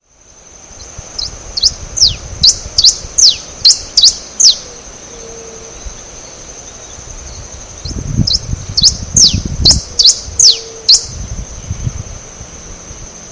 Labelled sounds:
Black-and-rufous Warbling Finch (Poospiza nigrorufa)
- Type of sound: song
- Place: Maldonado, Maldonado, Uruguay
- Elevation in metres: 5
- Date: 2014-12-18 10:00
- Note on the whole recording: male singing after playback